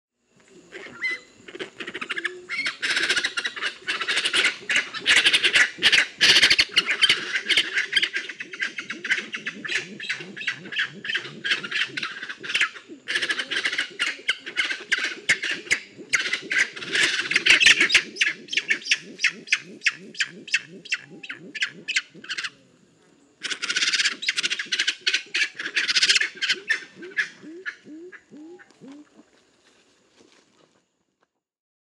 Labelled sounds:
Grey-winged Trumpeter (Psophia crepitans)
- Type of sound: call
- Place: Brownsberg, Brokopondo, Suriname
- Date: 2014-03-17 17:00